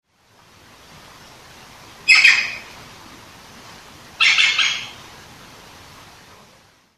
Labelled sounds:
European Green Woodpecker (Picus viridis)
- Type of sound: call
- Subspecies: karelini
- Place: Lippitte, Strelcha, Pazardzhik Province, Bulgaria
- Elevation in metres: 480
- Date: 2015-09-21 19:12